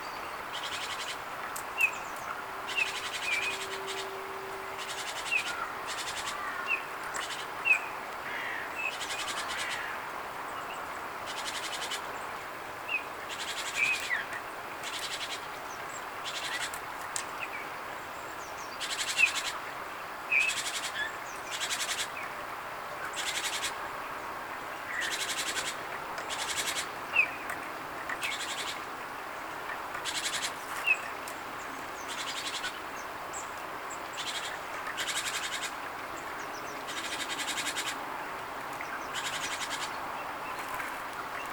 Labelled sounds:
Eurasian Bullfinch (Pyrrhula pyrrhula)
- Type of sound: call